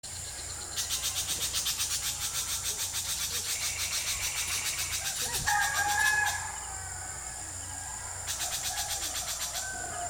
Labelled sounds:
Mountain Shrike (Lanius validirostris)
- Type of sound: alarm call
- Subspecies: tertius
- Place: Puerto Galera, Oriental Mindoro, MIMAROPA, Philippines
- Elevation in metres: 340
- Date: 2016-10-21 08:00